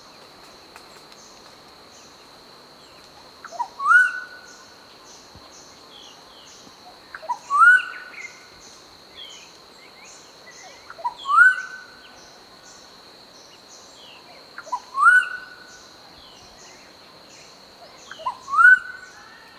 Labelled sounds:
Mountain Oriole (Oriolus percivali)
- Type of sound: song